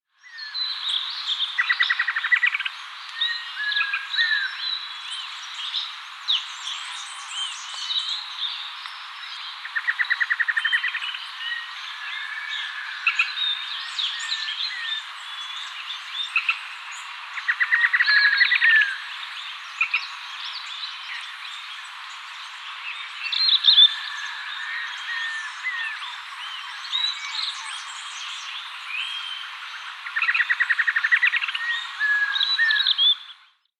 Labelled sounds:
Chapman's Antshrike (Thamnophilus zarumae)
- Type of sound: song
- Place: Macara - Sozoranga, Loja, Ecuador
- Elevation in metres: 600
- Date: 1993-12-22
- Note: ID certainty 100%. (Archiv. tape 23 side B track 19 seq. A)